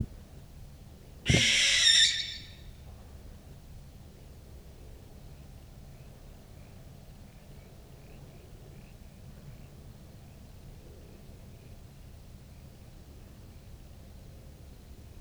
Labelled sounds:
Western Barn Owl (Tyto alba)
- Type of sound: flight call
- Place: Aljarafe (near Castilleja del Campo), Seville, Andalusia, Spain
- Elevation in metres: 50
- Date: 2023-01-20 19:42
- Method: in the hand